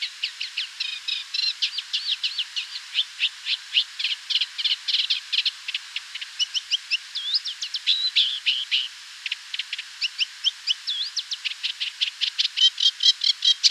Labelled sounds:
Eurasian Reed Warbler (Acrocephalus scirpaceus)
- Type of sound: song
- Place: Ille-sur-Têt, Pyrénées-Orientales, Occitanie, France
- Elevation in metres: 130
- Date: 2017-05-26 20:11